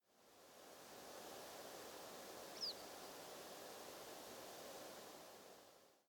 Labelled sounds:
Western Yellow Wagtail (Motacilla flava)
- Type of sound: nocturnal flight call
- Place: Tarnos, Landes, Nouvelle-Aquitaine, France
- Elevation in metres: 40
- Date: 2020-09-07 04:07
- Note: Maybe subsp. iberiae Filters used : high pass filter : 2000 kHz - 12 dB, fade in, fade out